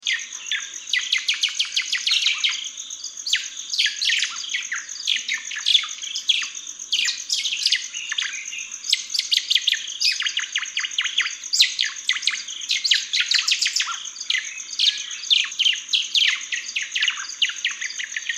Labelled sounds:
White-browed Sparrow-Weaver (Plocepasser mahali)
- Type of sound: song
- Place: South Africa Witsand, South Africa
- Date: 2006-12-23